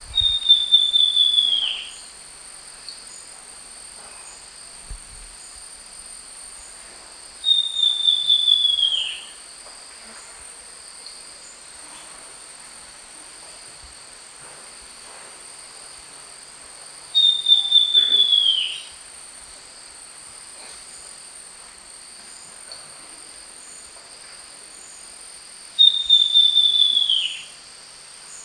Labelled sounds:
Southern Chestnut-tailed Antbird (Sciaphylax hemimelaena)
- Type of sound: song
- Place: Posada Amazonas, Tambopata, Madre de Dios, Peru
- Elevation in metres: 220
- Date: 2015-01-02 14:00
- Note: Filtering: high/low pass + noise removal